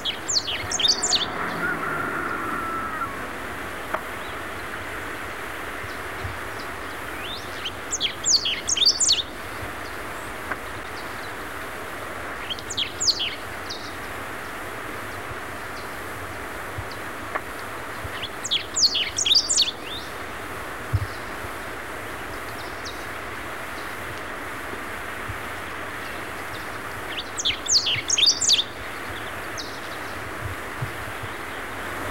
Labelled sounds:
Chestnut-breasted Mountain Finch (Poospizopsis caesar)
- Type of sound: call